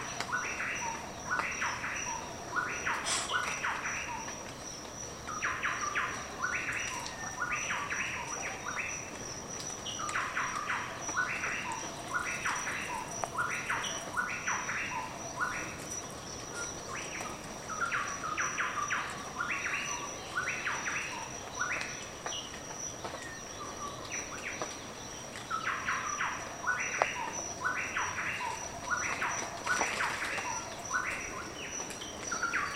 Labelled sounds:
Chowchilla (Orthonyx spaldingii)
- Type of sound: call